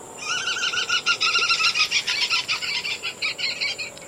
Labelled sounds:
White-browed Crake (Poliolimnas cinereus)
- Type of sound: call
- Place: PICOP, Bislig, Mindanao, Philippines
- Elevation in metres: 160
- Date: 2015-01-25 19:00